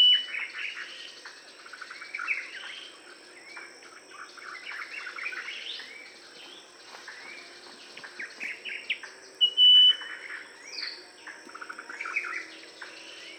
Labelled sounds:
Blackcap Illadopsis (Illadopsis cleaveri)
- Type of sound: song